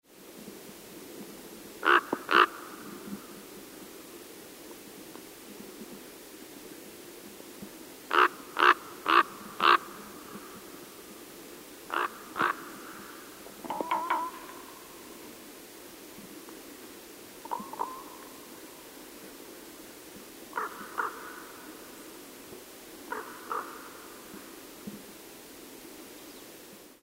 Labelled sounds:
Northern Raven (Corvus corax)
- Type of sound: call (call and acrobatic call), song
- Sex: male
- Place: Tarnawa Niżna, Bieszczady Mountains, Poland
- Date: 2009-12-29 15:00
- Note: Attractive call of male and following by real song given in acrobatic flight turning on beck to the female - pair formation